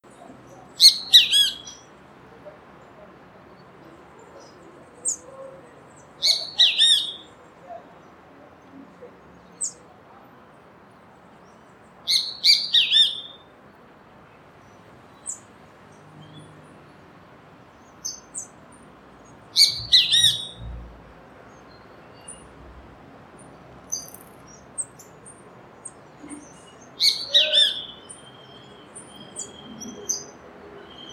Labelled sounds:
Great Kiskadee (Pitangus sulphuratus)
- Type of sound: call
- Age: adult
- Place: Cali, Cali, Valle del Cauca, Colombia
- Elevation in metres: 980
- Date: 2021-03-15 09:00